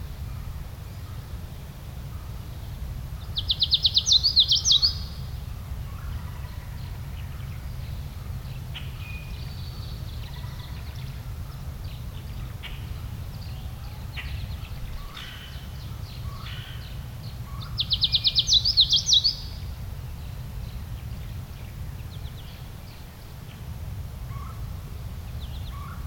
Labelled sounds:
Common Yellowthroat (Geothlypis trichas)
- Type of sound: aberrant, song
- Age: adult
- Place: Mass Audubon's Moose Hill Wildlife Sanctuary (near Sharon), Norfolk County, Massachusetts, United States
- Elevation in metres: 110
- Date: 2022-05-12 10:30
- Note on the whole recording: I heard this bird singing from a group of trees in a field adjacent to a swamp. After a few minutes, it flew into the swamp and I saw a male Common Yellowthroat in the area from which this sound was coming. I did NOT see the bird sing